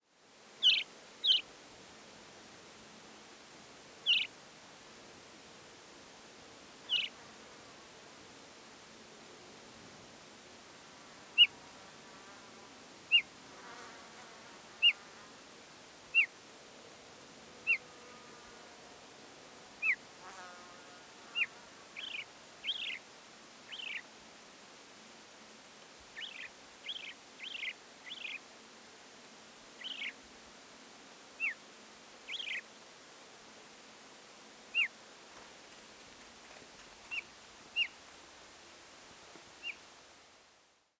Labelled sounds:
Desert Lark (Ammomanes deserti)
- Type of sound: call
- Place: Guetar, Gafsa, Tunisia
- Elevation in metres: 190
- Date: 2016-02-19 11:20